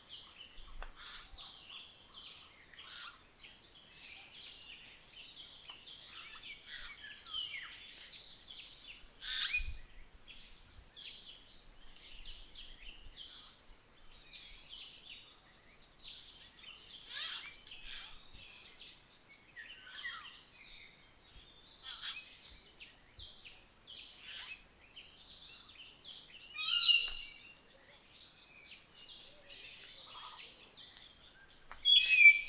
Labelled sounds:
Southern Hill Myna (Gracula indica)
- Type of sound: call